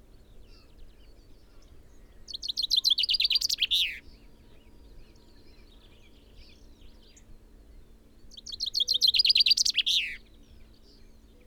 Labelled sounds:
Common Chaffinch (Fringilla coelebs)
- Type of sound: song